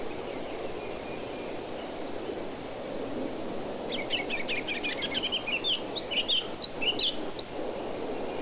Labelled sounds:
Ruby-crowned Kinglet (Corthylio calendula)
- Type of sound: song
- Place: Michigan, Dearborn, United States
- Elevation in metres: 180
- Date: 1994-04-21